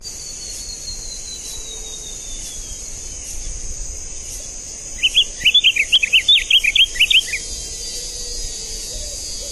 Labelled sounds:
Diademed Tanager (Stephanophorus diadematus)
- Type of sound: song
- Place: Termas del Arapey, Salto, Uruguay
- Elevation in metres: 40
- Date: 2014-03-12 10:00